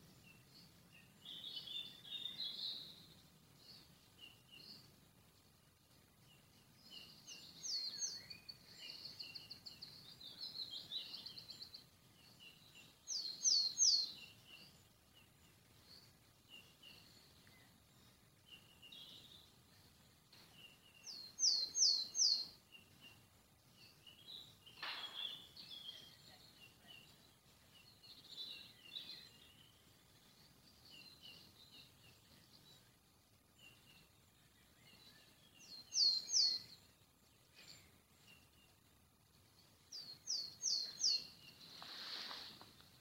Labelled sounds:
Willow Tit (Poecile montanus)
- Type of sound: call